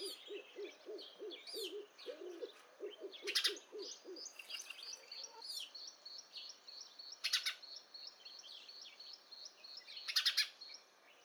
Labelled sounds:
House Sparrow (Passer domesticus)